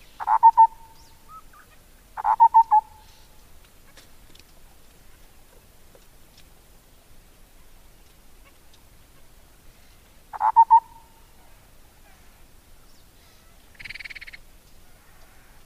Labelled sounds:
Indian Scimitar Babbler (Pomatorhinus horsfieldii)